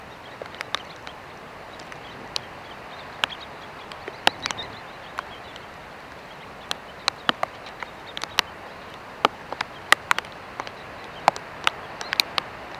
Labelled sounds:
Sanderling (Calidris alba)
- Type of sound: call, flight call, nocturnal flight call
- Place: Ouessant, Finistère, Bretagne, France
- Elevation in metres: 30
- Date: 2020-08-16 01:00